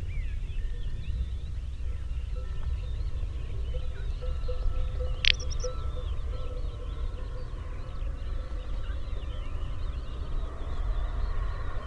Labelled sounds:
Little Bustard (Tetrax tetrax)
- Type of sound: song